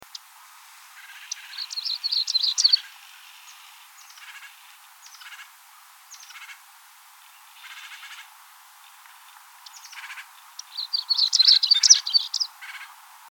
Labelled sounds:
Black-throated Grey Warbler (Setophaga nigrescens)
- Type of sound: song
- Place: Broad Canyon, San Miguel Co., Colorado, United States
- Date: 2007-05-29 11:15